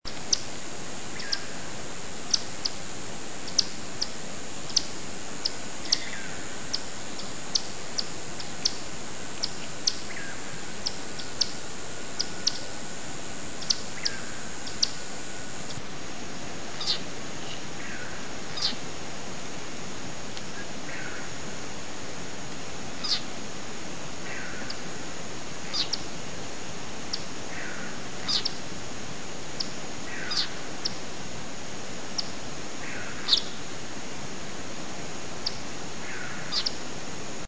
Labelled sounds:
Ladder-tailed Nightjar (Hydropsalis climacocerca)
- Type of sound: call
- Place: Tucuruí dam, left margin of the lake, state of Pará, Brazil
- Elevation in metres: 50
- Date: 2005-12-12 19:45
- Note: small, sandy island. Harsh calls (second part of recording) were made after playback